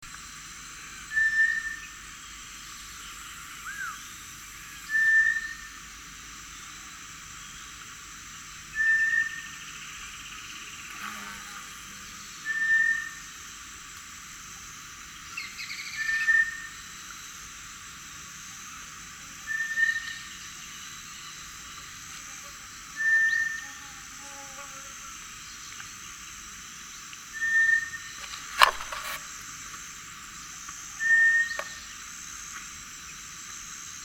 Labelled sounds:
Bartlett's Tinamou (Crypturellus bartletti)
- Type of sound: song
- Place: Purus River, Boca do Acre, State of Amazonas, Brazil
- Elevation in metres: 150
- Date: 2016-05-20 06:30
- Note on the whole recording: FCF01666 - Fonoteca Casa da Floresta